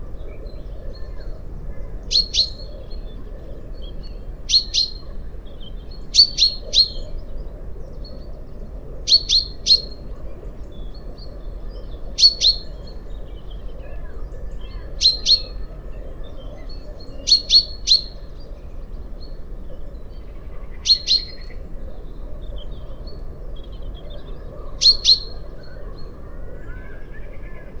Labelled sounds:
Common Chaffinch (Fringilla coelebs)
- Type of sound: call
- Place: Coddstown, Wexford, County Wexford, Ireland
- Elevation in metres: 0
- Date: 2023-11-11 07:30